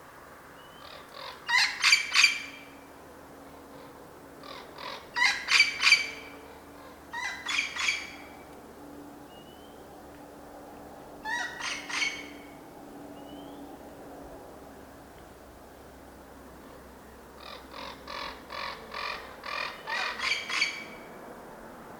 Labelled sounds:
Orange-winged Amazon (Amazona amazonica)
- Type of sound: song
- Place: Rosário Oeste, Mato Grosso, Brazil
- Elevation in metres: 200
- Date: 2013-08-06 08:49